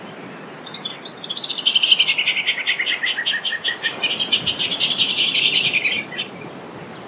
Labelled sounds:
Northern Brownbul (Phyllastrephus strepitans)
- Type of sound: call
- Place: Chale Island, Kwale, Kenya
- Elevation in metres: 10
- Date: 2017-07-25 07:03
- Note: Recorded with iPhone 5S, amplified and filtered using Audacity. Group of 3-4 birds in dense scrub on coral rag